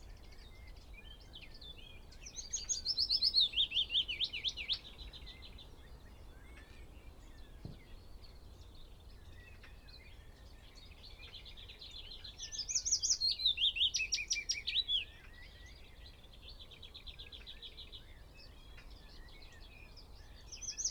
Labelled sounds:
Willow Warbler (Phylloscopus trochilus)
- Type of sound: song